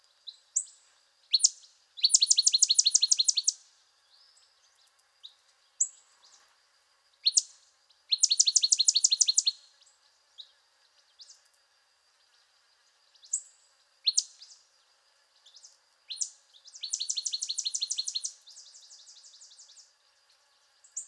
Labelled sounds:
Bridled Sparrow (Peucaea mystacalis)
- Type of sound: song
- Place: San José del Chilar, San Pedro Jaltepetongo, Oaxaca, Mexico
- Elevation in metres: 750
- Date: 2021-10-02 09:00